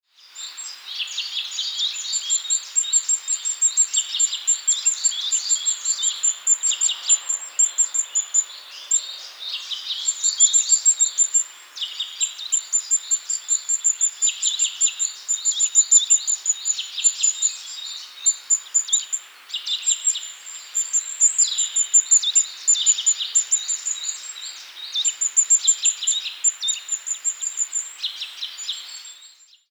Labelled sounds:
Common Firecrest (Regulus ignicapilla)
- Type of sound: call
- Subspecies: balearicus
- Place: Ifrane NP, Morocco
- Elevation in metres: 1750
- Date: 2014-03-12 8:00
- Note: Heavy trafic noise reduction